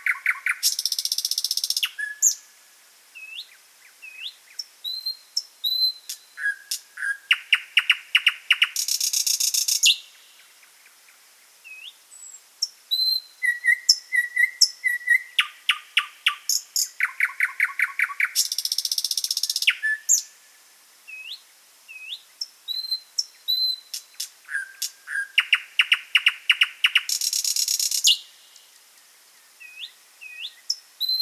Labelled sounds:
Thrush Nightingale (Luscinia luscinia)
- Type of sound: song